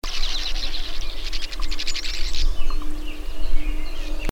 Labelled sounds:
Sand Martin (Riparia riparia)
- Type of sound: km south of Fishing Lake, SK flight call
- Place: Canada
- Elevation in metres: 3
- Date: 2013-06-21 17:29